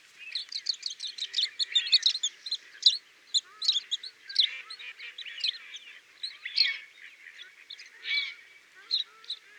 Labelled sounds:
Red-necked Stint (Calidris ruficollis)
- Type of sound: flight call
- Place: Zavkhan, Uvs, Mongolia
- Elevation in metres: 1100
- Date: 2022-09-05 18:30